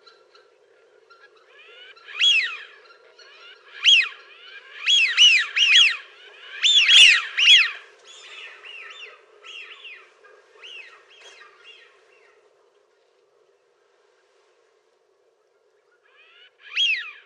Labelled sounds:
Eurasian Wigeon (Mareca penelope)